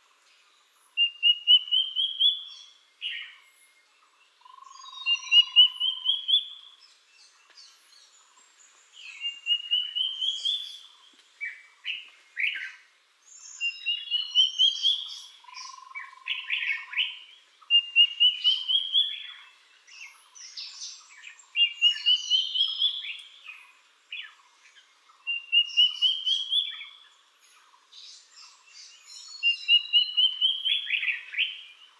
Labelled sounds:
Square-tailed Drongo-Cuckoo (Surniculus lugubris)
- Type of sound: song